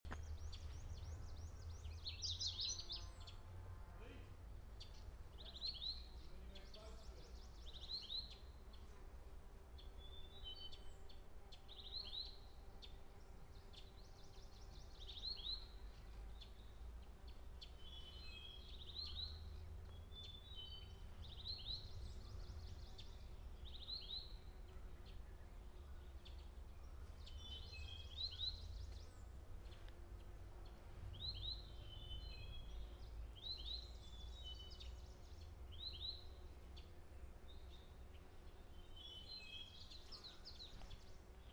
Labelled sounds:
Long-tailed Minivet (Pericrocotus ethologus)
- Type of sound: song?
- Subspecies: ethologus
- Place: Erlang, Sichuan, China
- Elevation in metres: 2400
- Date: 2016-06-07 10:30